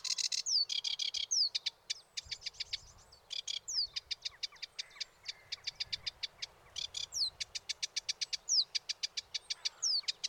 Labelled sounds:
Sedge Warbler (Acrocephalus schoenobaenus)
- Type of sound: song